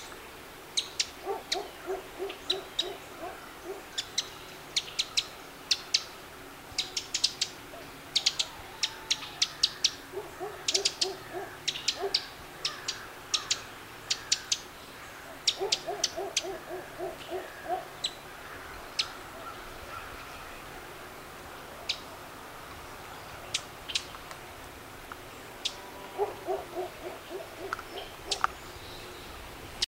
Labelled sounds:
Winter Wren (Troglodytes hiemalis)
- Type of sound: call